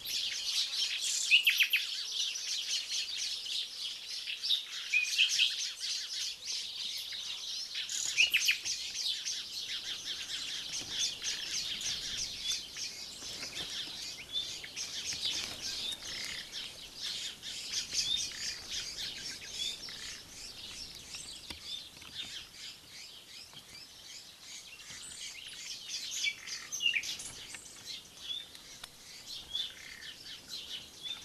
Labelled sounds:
House Sparrow (Passer domesticus)